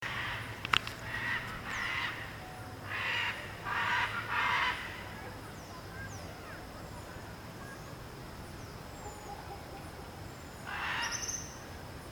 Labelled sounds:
Scarlet Macaw (Ara macao)
- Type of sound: call
- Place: Cortijo de San José, Sabaneta, Antioquia, Colombia
- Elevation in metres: 1700
- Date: 2013-12-01 16:08
- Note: Two individuals flying together over the forest